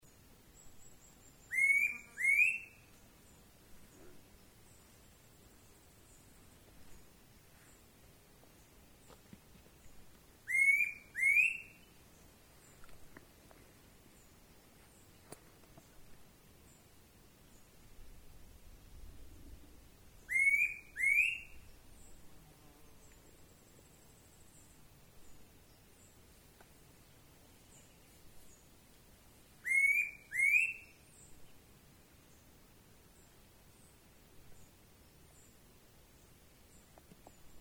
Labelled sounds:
Santa Marta Antpitta (Grallaria bangsi)
- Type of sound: song
- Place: San Lorenzo Ridge, Santa Marta Mountains, Colombia
- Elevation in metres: 2550
- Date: 2013-05-20 11:00